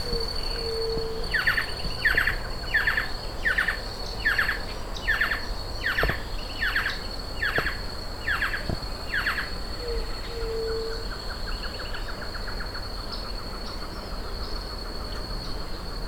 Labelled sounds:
Great Antshrike (Taraba major)
- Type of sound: call, song
- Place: Victoria, Entre Ríos, Argentina
- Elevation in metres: 10
- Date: 2023-11-19 10:10